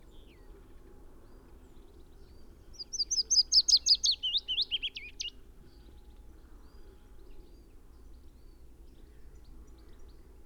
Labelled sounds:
Willow Warbler (Phylloscopus trochilus)
- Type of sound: song
- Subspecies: trochilus
- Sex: male
- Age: adult
- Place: Ryedale District, (near West Lutton), North Yorkshire, England, United Kingdom
- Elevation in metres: 100
- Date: 2020-04-14 08:16